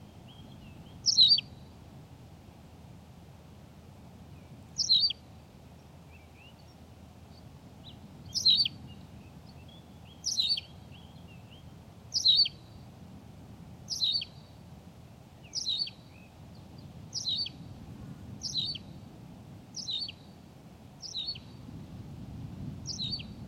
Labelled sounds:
Tawny Pipit (Anthus campestris)
- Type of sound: song